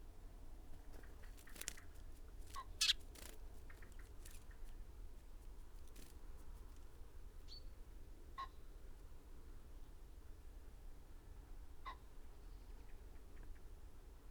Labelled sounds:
Eurasian Tree Sparrow (Passer montanus)
- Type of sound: call
- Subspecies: montanus
- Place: Ryedale District, (near West Lutton), North Yorkshire, England, United Kingdom
- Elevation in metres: 90
- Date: 2020-12-05 07:55